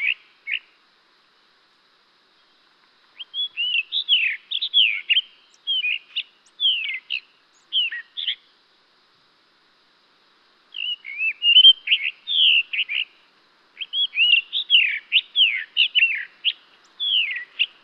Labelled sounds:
Blue-capped Rock Thrush (Monticola cinclorhyncha)
- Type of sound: song